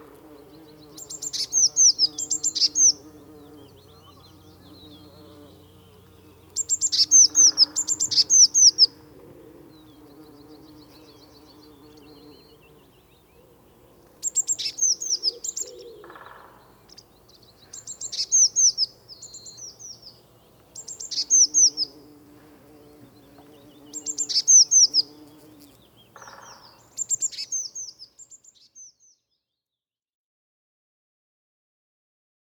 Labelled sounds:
Eurasian Blue Tit (Cyanistes caeruleus)
- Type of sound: song